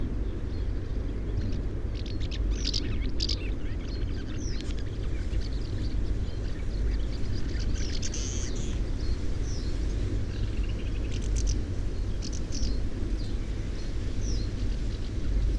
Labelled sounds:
Common House Martin (Delichon urbicum)
- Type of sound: flight call
- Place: Ireland (near Cahore Point), Wexford, County Wexford, Ireland
- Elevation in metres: 10
- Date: 2021-05-24 13:00